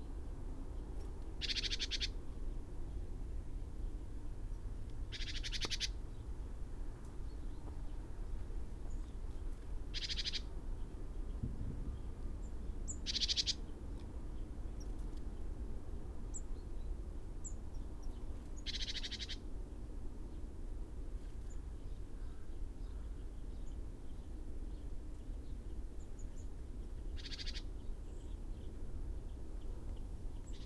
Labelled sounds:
Great Tit (Parus major)
- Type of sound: call